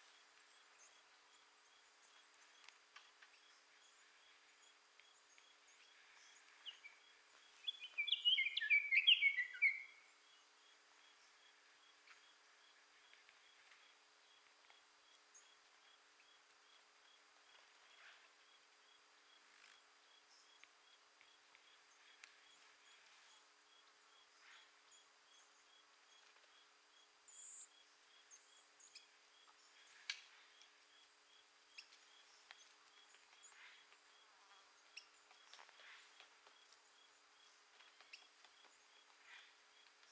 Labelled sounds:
Scott's Oriole (Icterus parisorum)
- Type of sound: song